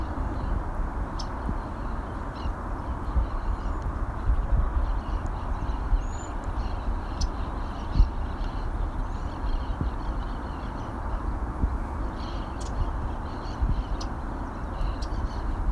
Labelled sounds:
Myrtle Warbler (Setophaga coronata)
- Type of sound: call
- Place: Los Angeles, Los Angeles County, California, United States
- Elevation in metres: 190
- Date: 2022-11-27 07:30